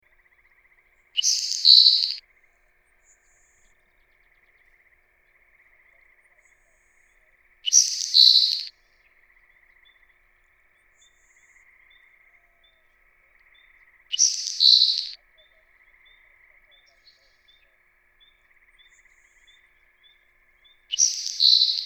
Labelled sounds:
Nelson's Sparrow (Ammospiza nelsoni)
- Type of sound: song
- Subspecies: nelsoni
- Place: McGregor Marsh, Aitkin Co., Minnesota, United States
- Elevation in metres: 380
- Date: 2012-06-04 00:10
- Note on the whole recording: natural vocalization; song from a bird (different individual than in XC110144 and XC110145), in a grassy marsh with shin-deep water. The bird was very approachable while signing, and in this cut is only a few meters away. Bird seen after this recording was made